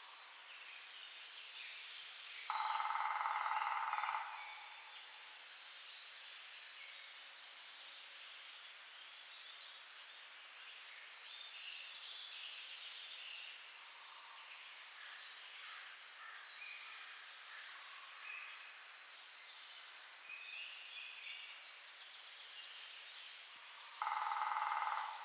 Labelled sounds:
Grey-headed Woodpecker (Picus canus)
- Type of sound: drumming